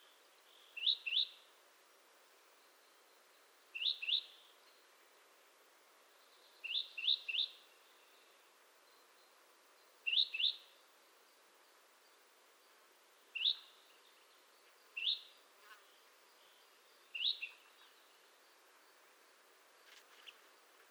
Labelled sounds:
Olive Warbler (Peucedramus taeniatus)